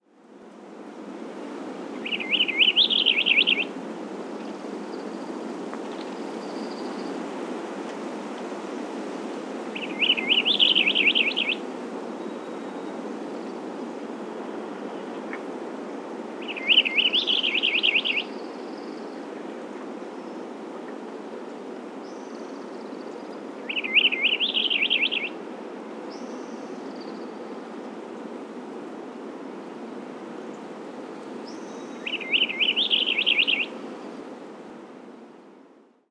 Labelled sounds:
Purple Finch (Haemorhous purpureus)
- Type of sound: song
- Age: adult
- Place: Los Osos, Montana de Oro State Park, Coon Creek Trail, California, United States
- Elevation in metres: 50
- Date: 2020-05-21 11:49
- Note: The Purple Finches, were usually seen singing from the tops of trees, sometimes out in an open area, or deep in oak forest. (Sennheiser ME62 omni mic, 24 inch Roché parabola, Marantz PMD 661)